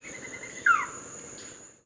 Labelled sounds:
Blue-rumped Pitta (Hydrornis soror)
- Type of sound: song
- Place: Cat Tien National Park, Cochinchina, Vietnam
- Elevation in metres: 70
- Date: 2012-12-31 17:33